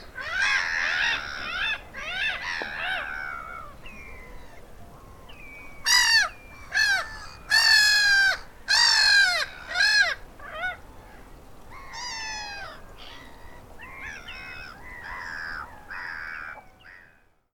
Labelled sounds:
Black-headed Gull (Chroicocephalus ridibundus)
- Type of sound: call
- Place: La Faute-sur-Mer, Vendée, Pays de la Loire, France
- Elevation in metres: 0
- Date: 2021-08-18 20:30